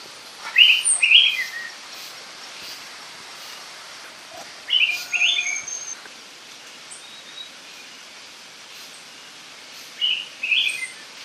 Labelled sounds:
Araripe Manakin (Antilophia bokermanni)
- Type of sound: song
- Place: Arajara Park, Barbalha-CE, Ceará, Brazil
- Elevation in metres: 750
- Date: 2019-01-07 9:55